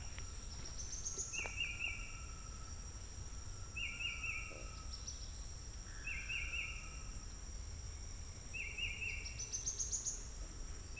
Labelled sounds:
Plain Xenops (Xenops minutus)
- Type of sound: song
- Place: Pipeline Road, Soberania National Park, Panama
- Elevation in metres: 70
- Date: 2017-03-09 06:34